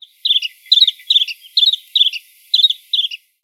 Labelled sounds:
Long-billed Crombec (Sylvietta rufescens)
- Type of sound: call
- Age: adult
- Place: Mangaung (near Soutpan), Motheo, Free State, South Africa
- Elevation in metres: 1300
- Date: 2020-12-14 07:30
- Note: Flitting from tree to tree while foraging